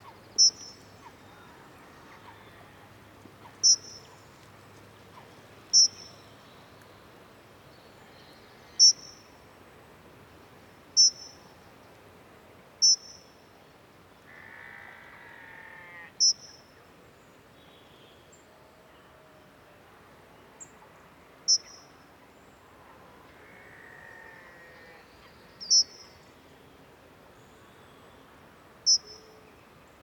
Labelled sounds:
Dunnock (Prunella modularis)
- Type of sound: call
- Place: Capheaton, Northumberland, England, United Kingdom
- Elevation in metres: 190
- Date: 1998-11-08 08:00